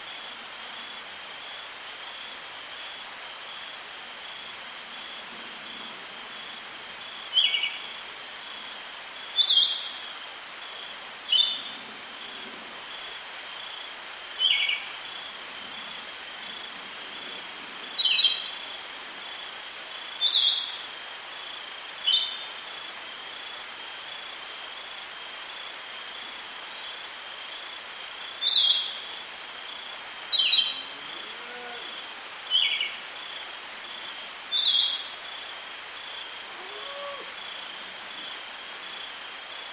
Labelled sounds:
Andean Solitaire (Myadestes ralloides)
- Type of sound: song